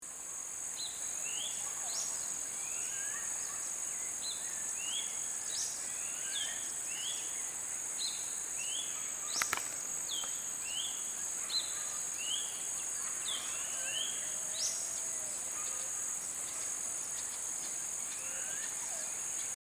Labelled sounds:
Crimson-collared Tanager (Ramphocelus sanguinolentus)
- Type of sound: song
- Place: Lancetilla Botanical Gardens (Tela), Honduras
- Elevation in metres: 30
- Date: 2014-03-14 15:30
- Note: This song was heard at a couple of places in the gardens, so apparently not a rare bird. I returned to this exact same location on 27 July 2014 and heard presumably the same individual singing; this time I flushed a pair of Ramphocelus sanguinolentus, confirming the identification